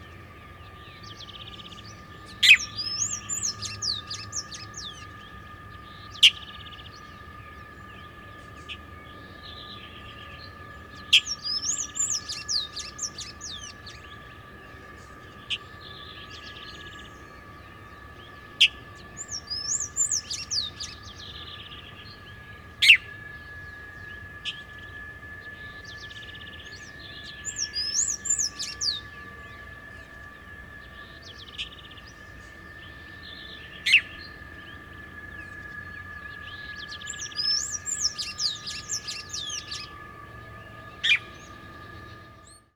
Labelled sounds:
Chalk-browed Mockingbird (Mimus saturninus)
- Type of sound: call